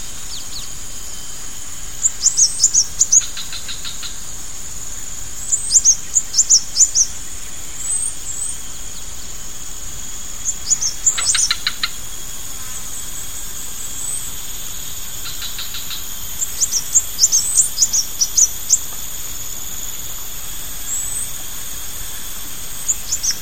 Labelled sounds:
Crimson Sunbird (Aethopyga siparaja)